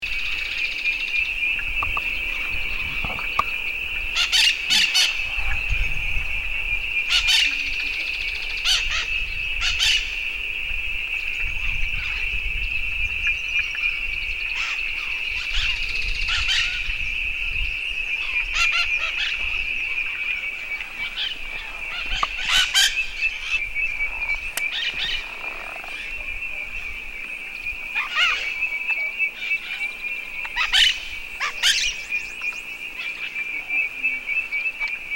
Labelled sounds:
Scarlet-fronted Parakeet (Psittacara wagleri)
- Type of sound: call
- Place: Cuchilla San Lorenzo. Sierra Santa Marta, Colombia
- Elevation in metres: 2700
- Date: 2022-03-13 06:00